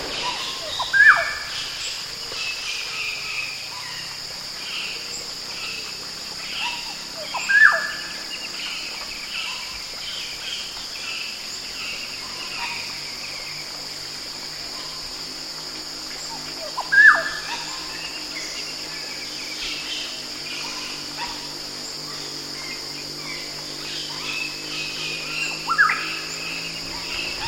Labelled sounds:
Dusky-brown Oriole (Oriolus phaeochromus)
- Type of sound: call, song
- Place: Buli Road, East Halmahera, North Maluku, Indonesia
- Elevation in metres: 550
- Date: 2015-10-27 08:30